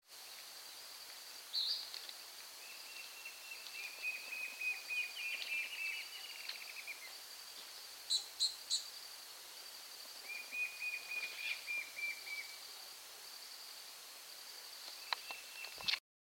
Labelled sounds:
White-shouldered Fire-eye (Pyriglena leucoptera)
- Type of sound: song
- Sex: male
- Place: Antônio Dias, Minas Gerais, Brazil
- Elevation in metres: 550
- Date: 2014-01-25 10:00